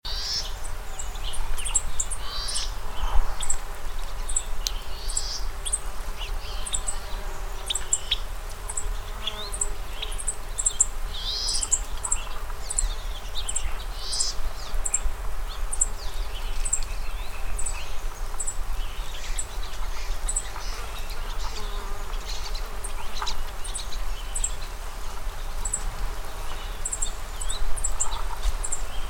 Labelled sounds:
Orange-crowned Warbler (Leiothlypis celata)
- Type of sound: juvenile Recorded on a Marantz PMD661 recorder using a Sennheiser ME66 microphone. playback-used:no